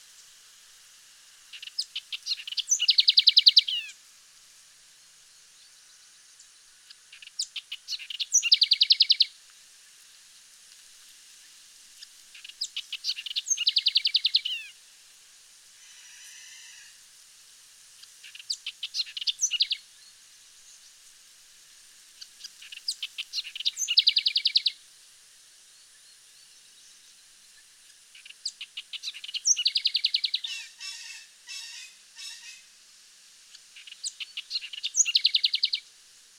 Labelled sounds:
House Wren (Troglodytes aedon)
- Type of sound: song